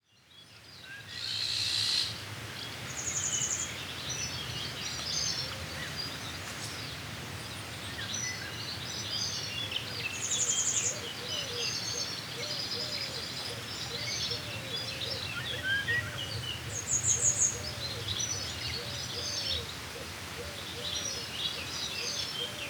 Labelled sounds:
Grey Wagtail (Motacilla cinerea)
- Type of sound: song
- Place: Entroncamento da Ribeira da Assêca e Pego do Inferno, Tavira, Faro, Portugal
- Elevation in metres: 10
- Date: 2020-05-26 09:21